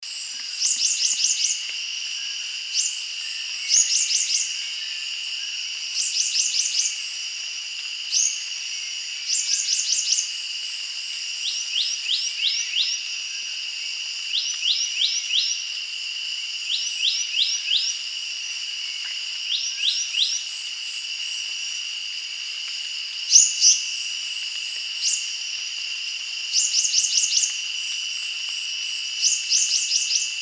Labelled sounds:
Black-naped Monarch (Hypothymis azurea)
- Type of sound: song
- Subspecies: consobrina
- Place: Teupah Selatan, Kabupaten Simeulue, Aceh, Indonesia
- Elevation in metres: 60
- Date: 2019-09-01 06:12